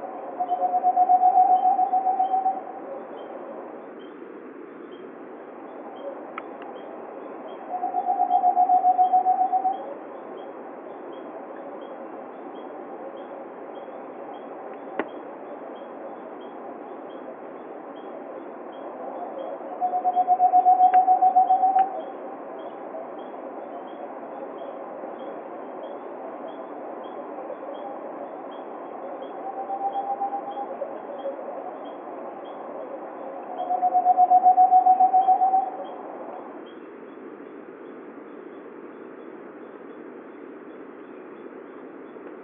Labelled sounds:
Moustached Antpitta (Grallaria alleni)
- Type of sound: song